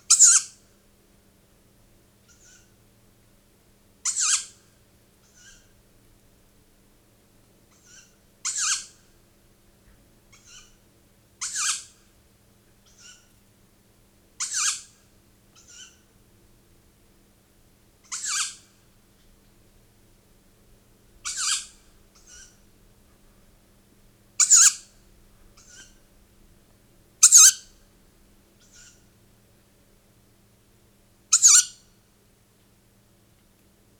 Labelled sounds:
Tawny Owl (Strix aluco)
- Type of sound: call